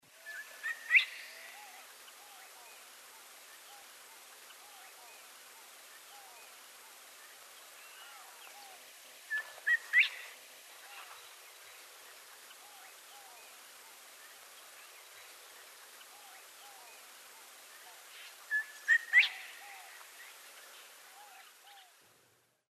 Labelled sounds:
Spot-bellied Bobwhite (Colinus leucopogon)
- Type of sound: call
- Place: Old Leon Road, Nicaragua
- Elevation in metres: 0